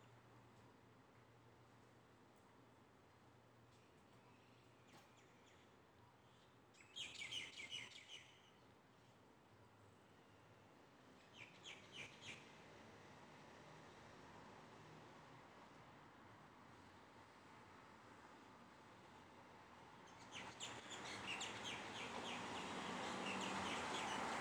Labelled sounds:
Common Myna (Acridotheres tristis)
- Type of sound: song